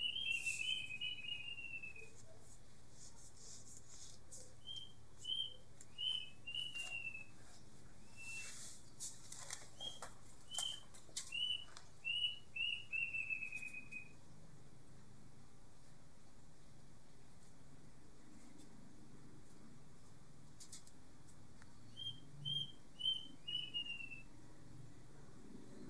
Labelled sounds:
Plaintive Cuckoo (Cacomantis merulinus)
- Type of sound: song